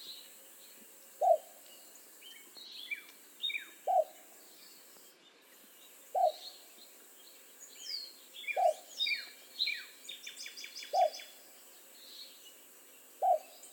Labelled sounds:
Russet-crowned Motmot (Momotus mexicanus)
- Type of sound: call